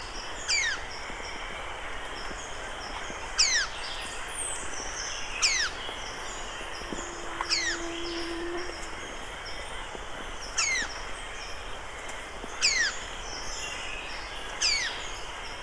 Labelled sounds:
Stripe-breasted Spinetail (Synallaxis cinnamomea)
- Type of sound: call
- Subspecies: bolivari
- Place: Montalban La Rosa Mountains, Carabobo, Venezuela
- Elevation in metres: 1100
- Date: 1997-05-06 08:00
- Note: ID certainty 100%. (Archiv. tape 60 side A track 25 seq. B)